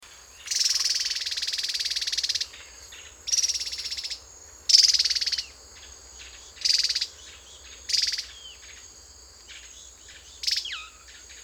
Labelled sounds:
Spot-winged Antbird (Myrmelastes leucostigma)
- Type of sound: call
- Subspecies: subplumbeus
- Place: Yasuní Research Station, Parque Nacional Yasuní, Orellana, Ecuador
- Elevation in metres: 250
- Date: 2010-08-21 09:00